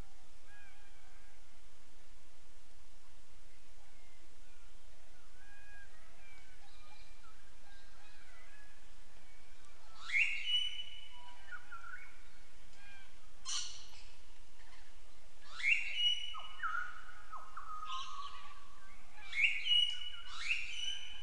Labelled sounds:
Pied Butcherbird (Cracticus nigrogularis)
- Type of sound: call